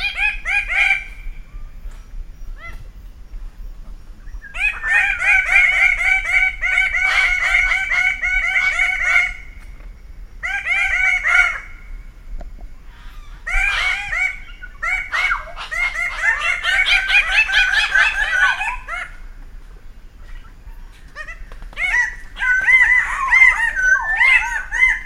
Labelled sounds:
Red Bird-of-paradise (Paradisaea rubra)